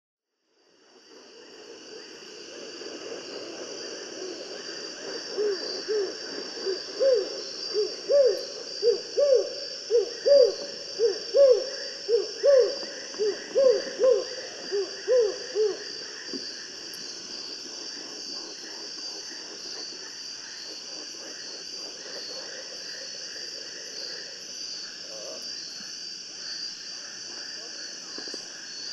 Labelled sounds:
White-crowned Hornbill (Berenicornis comatus)
- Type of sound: call
- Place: Lower Kinabatangan River, Sabah, Borneo, Malaysia
- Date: 2017-02-11 17:45